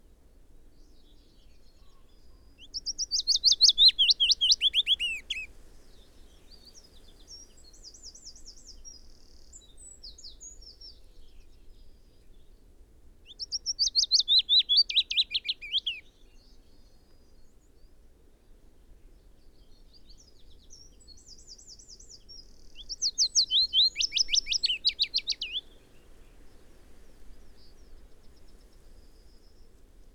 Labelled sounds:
Willow Warbler (Phylloscopus trochilus)
- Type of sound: song
- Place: Ryedale District (near West Lutton), North Yorkshire, England, United Kingdom
- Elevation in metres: 100
- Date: 2015-05-21 05:44